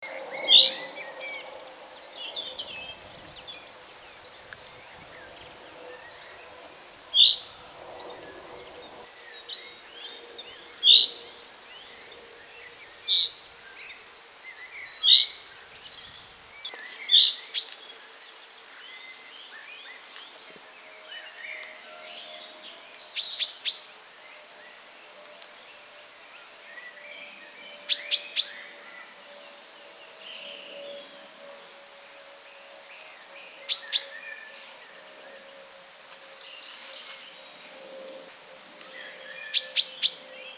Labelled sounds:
Common Chaffinch (Fringilla coelebs)
- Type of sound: call
- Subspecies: gengleri
- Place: Ranmore Common, Dorking, Surrey, United Kingdom
- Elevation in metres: 170